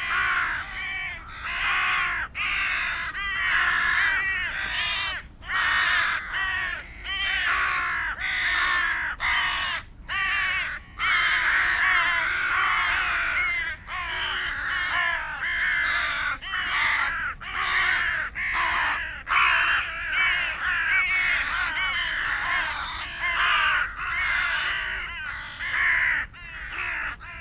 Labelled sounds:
Rook (Corvus frugilegus)